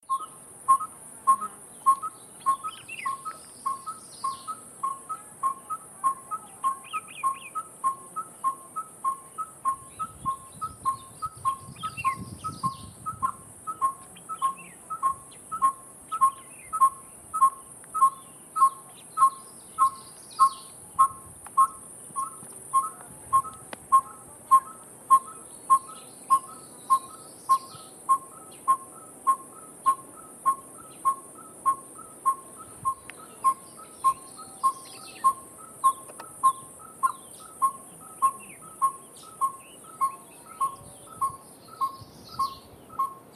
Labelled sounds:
Yellow-fronted Tinkerbird (Pogoniulus chrysoconus)
- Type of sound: call, duet
- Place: Rustenburg, Bojanala, North West, South Africa
- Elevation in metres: 1300
- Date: 2016-12-08 10:30
- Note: Two birds heard calling in duet in woodland